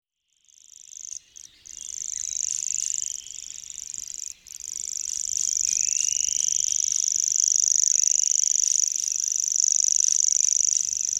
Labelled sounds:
Common Grasshopper Warbler (Locustella naevia)
- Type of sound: song
- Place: Lieksa, Pielisen Karjala, North Karelia, Finland
- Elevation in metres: 220
- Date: 2009-06-08 23:30
- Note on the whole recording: with reflector